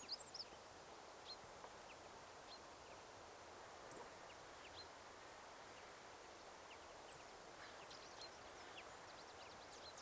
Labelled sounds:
Eurasian Wren (Troglodytes troglodytes)
- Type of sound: song